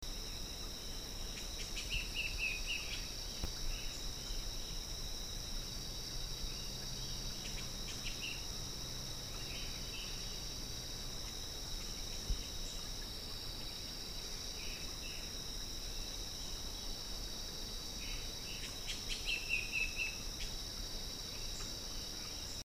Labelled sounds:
Red-crowned Ant Tanager (Habia rubica)
- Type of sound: call
- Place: Salseiro, Vidal Ramos, Santa Catarina, Brazil
- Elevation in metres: 400
- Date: 2010-01-15